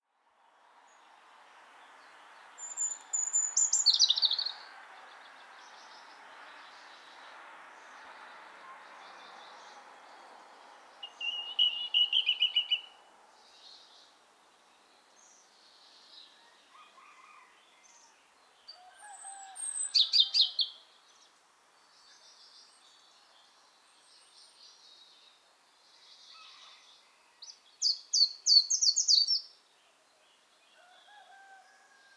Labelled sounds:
European Robin (Erithacus rubecula)
- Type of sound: song
- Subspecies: witherbyi
- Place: Ain Draham, Jendouba, Tunisia
- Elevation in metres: 600
- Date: 2015-05-12 06:30